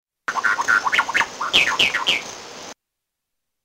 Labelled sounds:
Greater Swamp Warbler (Acrocephalus rufescens)
- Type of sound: Song
- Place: Kabaya Valley Papyrus Swamps, SE Rwanda, Rwanda
- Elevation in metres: 1400
- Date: 2010-01-17 11:00